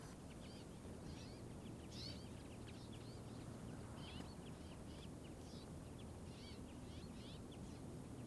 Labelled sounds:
Brambling (Fringilla montifringilla)
- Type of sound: flight call
- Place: Carolles, Manche, Normandie, France
- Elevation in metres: 40
- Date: 2020-11-07 10:00
- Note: Groupe mono-spécifique en migration active